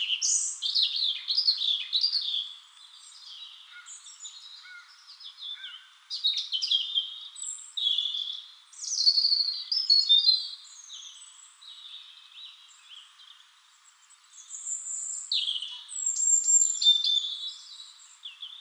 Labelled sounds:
European Robin (Erithacus rubecula)
- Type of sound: song